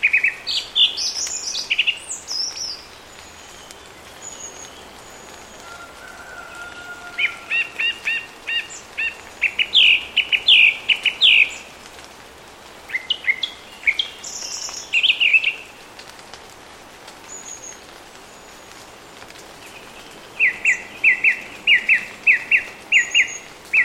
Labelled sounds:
Song Thrush (Turdus philomelos)
- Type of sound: song